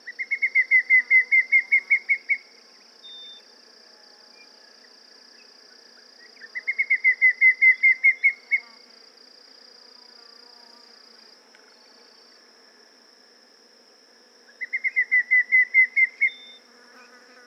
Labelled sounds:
Pallid Cuckoo (Cacomantis pallidus)
- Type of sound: song